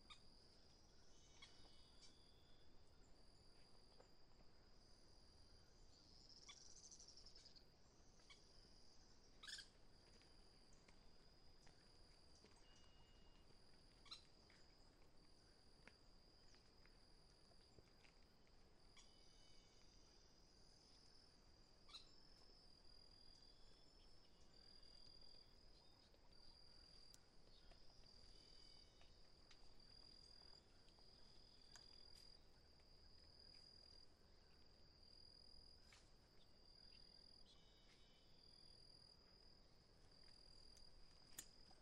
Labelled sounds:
Striped Treehunter (Thripadectes holostictus)
- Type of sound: call